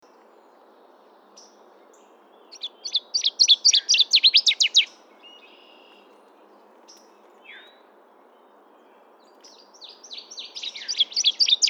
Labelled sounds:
Northern Waterthrush (Parkesia noveboracensis)
- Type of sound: call, song
- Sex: male
- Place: Elsen's Hill, DuPage County, Illinois, United States
- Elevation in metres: 240
- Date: 2019-05-13 07:47